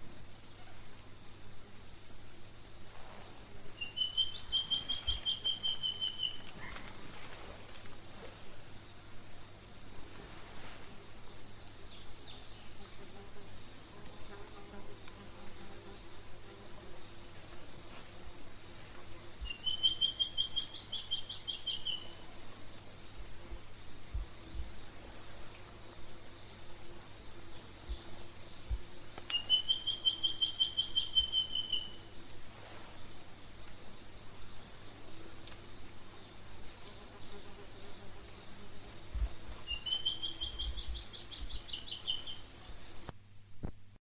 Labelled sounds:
Rufous-breasted Antpitta (Grallaricula leymebambae)
- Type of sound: song